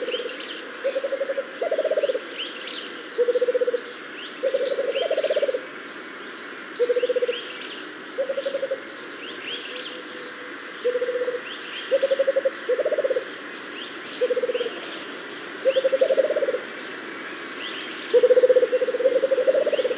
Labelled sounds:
Rufous-capped Motmot (Baryphthengus ruficapillus)
- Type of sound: song